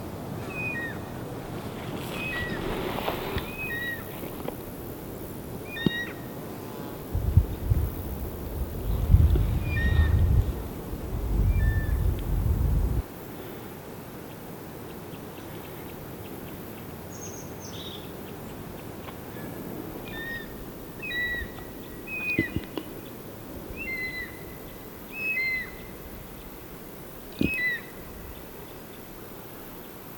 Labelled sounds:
Short-toed Snake Eagle (Circaetus gallicus)
- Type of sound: flight call
- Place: Malonno, Provincia di Brescia, Lombardia, Italy
- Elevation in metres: 900
- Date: 2021-09-22 11:30